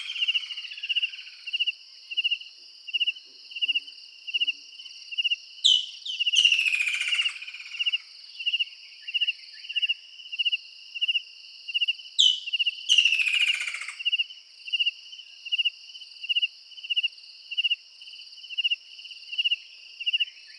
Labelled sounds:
Woodland Kingfisher (Halcyon senegalensis)
- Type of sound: call